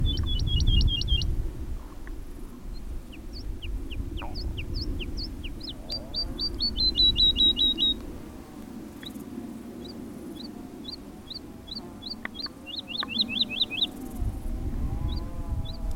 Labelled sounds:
Woodlark (Lullula arborea)
- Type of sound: song
- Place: Canion Uvac, Municipality of Sjenica (near Družiniće), Serbia
- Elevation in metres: 1000
- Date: 2019-06-30 13:00